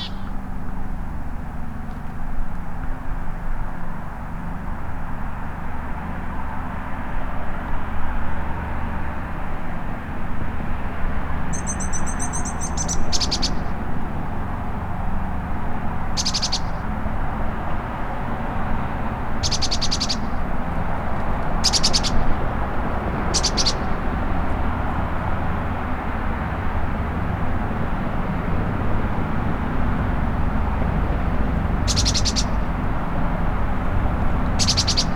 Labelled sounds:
Black-capped Chickadee (Poecile atricapillus)